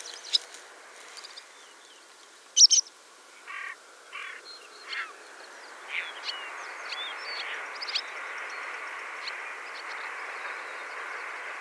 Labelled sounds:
Barn Swallow (Hirundo rustica)
- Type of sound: call, flight call
- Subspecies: tytleri
- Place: Slyudyansky District, Irkutskaya oblast', Russian Federation
- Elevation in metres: 460
- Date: 2019-06-19 06:00